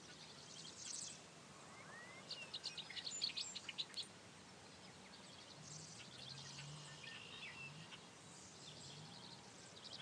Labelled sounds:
Bobolink (Dolichonyx oryzivorus)
- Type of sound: song